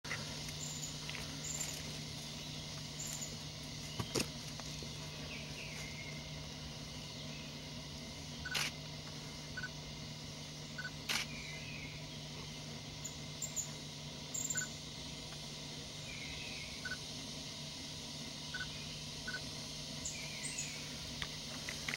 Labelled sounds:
Philippine Dwarf Kingfisher (Ceyx melanurus)
- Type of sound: call
- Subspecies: platenae
- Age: adult
- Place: Cugman, Cagayan de Oro, Philippines
- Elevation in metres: 260
- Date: 2020-03-07 13:00
- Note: Adult bird on sentinel perch calling to its mate before entering their nest to feed two fledglings. mp3 of a video recorded from a closed observation hide